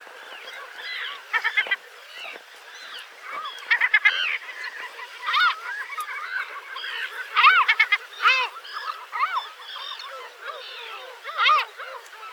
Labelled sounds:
Caspian Gull (Larus cachinnans)
- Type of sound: flight call
- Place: Comuna Murighiol, Județul Tulcea, Romania
- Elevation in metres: 0
- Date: 2014-05-06 08:30